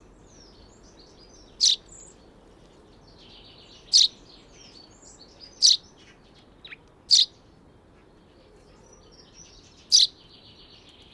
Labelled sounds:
Eurasian Tree Sparrow (Passer montanus)
- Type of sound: call
- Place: Hauxley NR, Northumberland, England, United Kingdom
- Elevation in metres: 10
- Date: 2007-04-01 10:00
- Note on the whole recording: pair calling outside nest box